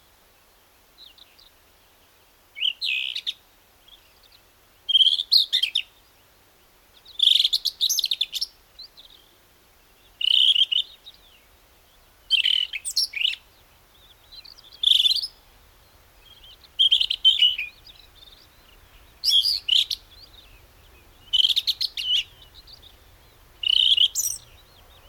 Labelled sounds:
Rufous-tailed Scrub Robin (Cercotrichas galactotes)
- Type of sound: song
- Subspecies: galactotes
- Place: Córdoba (near Santa Cruz), Córdoba, Andalucía, Spain
- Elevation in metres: 280
- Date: 2022-07-06